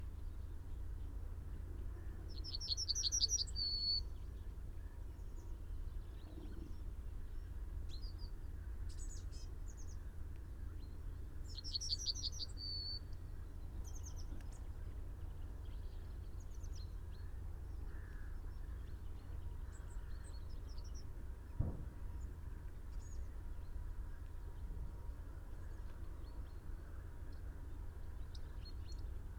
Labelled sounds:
Yellowhammer (Emberiza citrinella)
- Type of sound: song
- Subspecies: citrinella
- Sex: male
- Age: adult
- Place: Ryedale District, (near Helperthorpe), North Yorkshire, England, United Kingdom
- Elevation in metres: 80
- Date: 0202-02-14 07:43
- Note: Yellowhammer song ... parabolic ... not filtered ... background noise